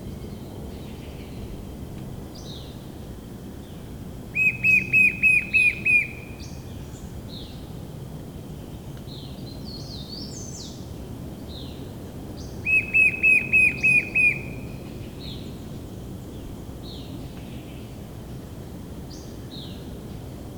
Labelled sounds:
White-shouldered Fire-eye (Pyriglena leucoptera)
- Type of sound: song